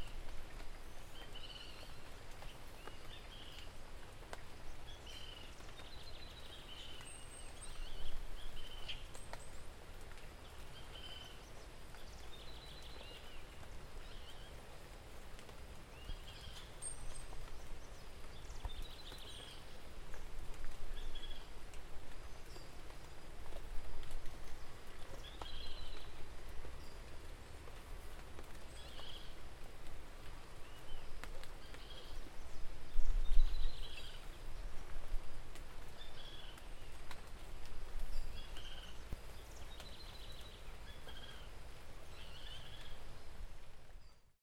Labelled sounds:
Dark-breasted Spinetail (Synallaxis albigularis)
- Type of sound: song